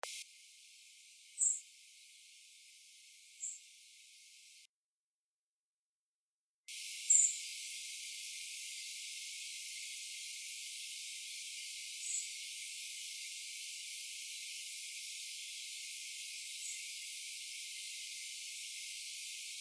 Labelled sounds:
Common Blackbird (Turdus merula)
- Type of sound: call
- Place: Siebentischwald, Augsburg, Bavarian Swabia, Bavaria, Germany
- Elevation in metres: 500
- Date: 2017-11-08 14:30